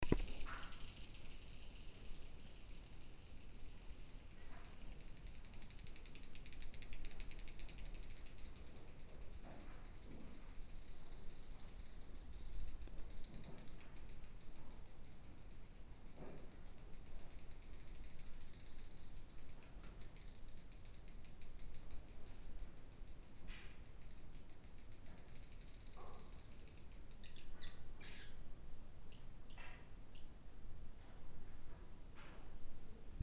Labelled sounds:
Atiu Swiftlet (Aerodramus sawtelli)
- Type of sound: flight call
- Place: Tengatangi, Atiu, Cook Islands, New Zealand
- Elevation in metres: 20
- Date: 2018-10-11 16:30
- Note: Bird arriving on the nest at the end